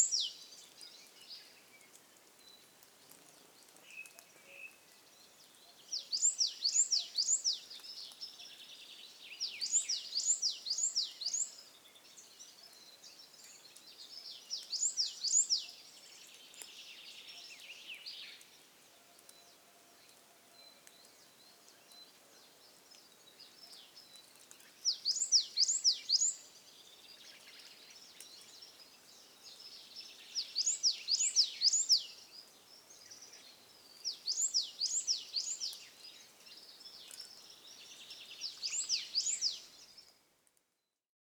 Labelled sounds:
Coal Tit (Periparus ater)
- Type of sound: song